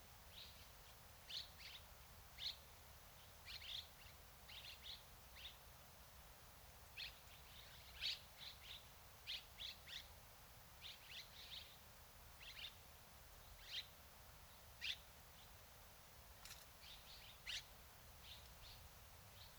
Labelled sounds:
Red-rumped Swallow (Cecropis daurica)
- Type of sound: flight call